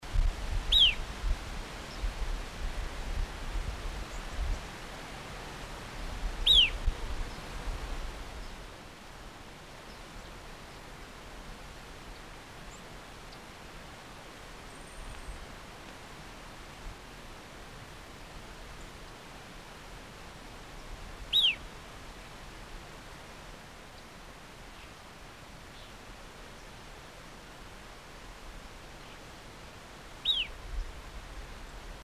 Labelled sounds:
Pale-edged Flycatcher (Myiarchus cephalotes)
- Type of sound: call
- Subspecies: cephalotes
- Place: Finca La Carbonera (canon del rio Toche), Tolima, Colombia
- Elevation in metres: 2900
- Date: 1998-09-24 12:26